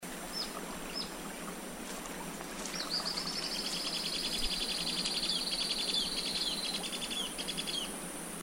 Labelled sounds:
Grey Elaenia (Myiopagis caniceps)
- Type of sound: call, song
- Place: Cafelândia, São Paulo, Brazil
- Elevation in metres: 480
- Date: 2011-06-25 11:00